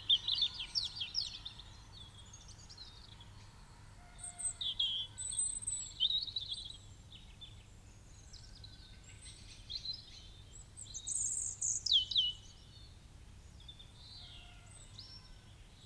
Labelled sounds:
European Robin (Erithacus rubecula)